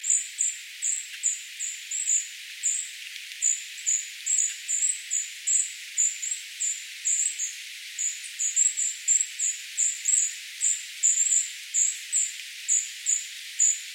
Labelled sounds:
Golden-crowned Kinglet (Regulus satrapa)
- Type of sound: call
- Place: Algonquin Highlands, Haliburton County, Ontario, Canada
- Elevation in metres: 380
- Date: 2014-10-18 15:00
- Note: Two Kinglet calling. Came in very close along the Skidoo trail